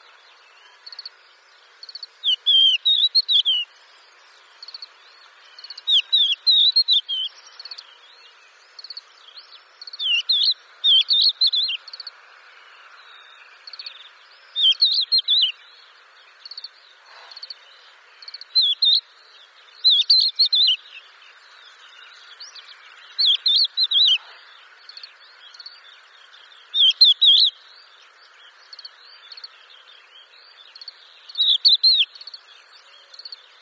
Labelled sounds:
Crested Lark (Galerida cristata)